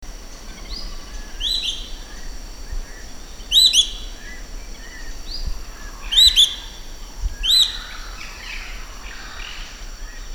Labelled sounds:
Giant Kingbird (Tyrannus cubensis)
- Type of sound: call, song
- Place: Finca La Belen, Camaguey, Cuba
- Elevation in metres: 120
- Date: 2014-11-30 07:30